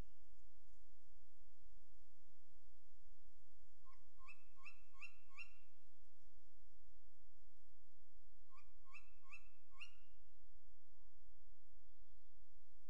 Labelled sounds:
Tawny Owl (Strix aluco)
- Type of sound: call